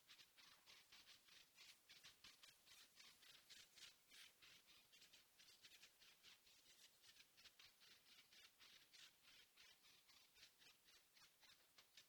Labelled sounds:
Eurasian Reed Warbler (Acrocephalus scirpaceus)
- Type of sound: song